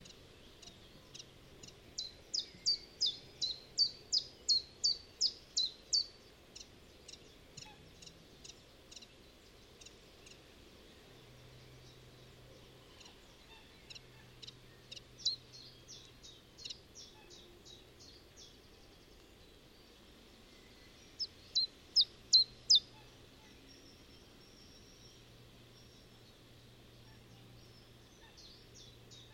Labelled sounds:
Common Chiffchaff (Phylloscopus collybita)
- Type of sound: call, song
- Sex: male
- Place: Bernissart, Hainaut, Région wallonne, Belgium
- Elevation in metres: 20
- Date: 2015-05-27 18:00
- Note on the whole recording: Call while foraging, followed by song. Telinga PRO 5